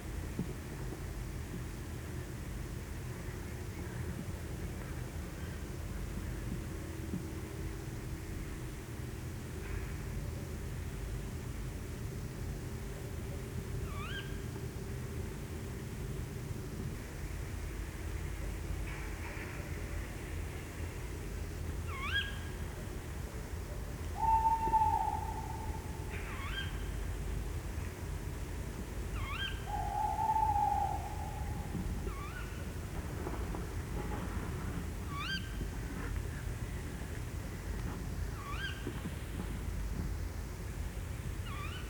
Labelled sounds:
Tawny Owl (Strix aluco)